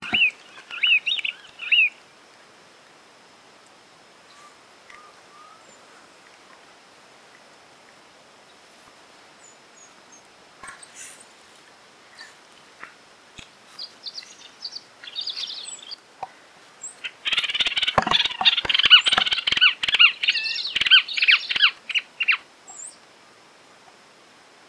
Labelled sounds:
Chapada Flycatcher (Guyramemua affine)
- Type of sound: call, song
- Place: Alto Paraíso de Goiás, Alto Paraíso de Goiás, Goiás, Brazil
- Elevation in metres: 1200
- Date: 2021-06-22 6:37